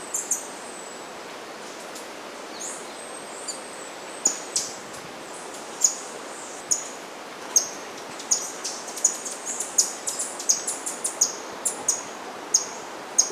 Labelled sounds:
Paradise Tanager (Tangara chilensis)
- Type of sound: call